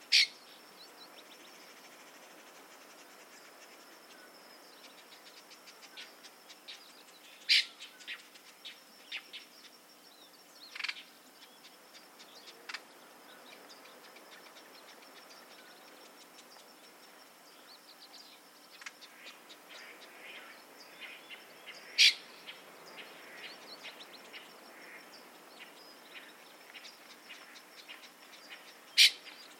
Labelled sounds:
Grey Thrasher (Toxostoma cinereum)
- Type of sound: call